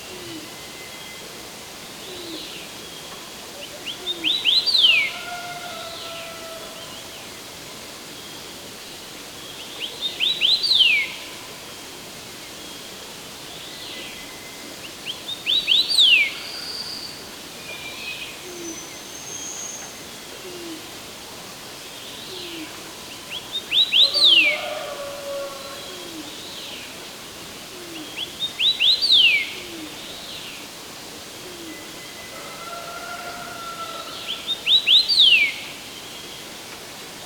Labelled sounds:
White-eared Sibia (Heterophasia auricularis)
- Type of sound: song